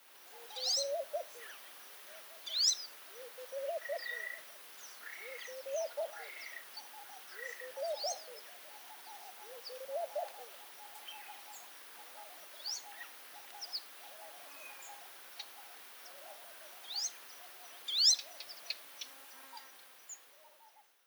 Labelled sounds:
Pygmy Sunbird (Hedydipna platura)
- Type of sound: song
- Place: Simal, Fatick, Senegal
- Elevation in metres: 10
- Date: 2018-12-21 07:30